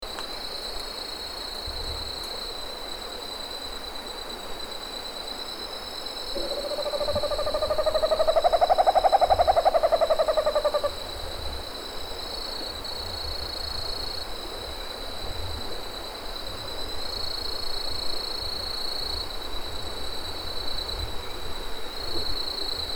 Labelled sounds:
Long-tufted Screech Owl (Megascops sanctaecatarinae)
- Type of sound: song
- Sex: female
- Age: adult
- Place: Forestal Belga (Cruce Caballero), San Pedro, Misiones, Argentina
- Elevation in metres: 420
- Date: 2019-10-16 23:30
- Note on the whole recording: Territorio 01. Aves Argentinas/AOP (Informe Aves Forestal Belga: especie 09) BLL529-21. Campamento Yacutoro (arroyo Toro): 26º34’20,18”S 53º48’06,71”W. Agradecimiento por play back a Facundo Barbar y Manuel Encabo